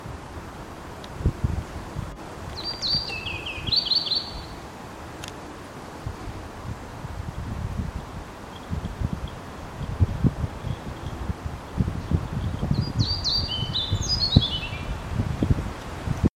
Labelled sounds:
European Pied Flycatcher (Ficedula hypoleuca)
- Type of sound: call, song
- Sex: male
- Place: Kongens Lyngby, Lyngby-Taarbæk Municipality, Capital Region of Denmark, Denmark
- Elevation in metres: 50
- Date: 2015-05-31 18:05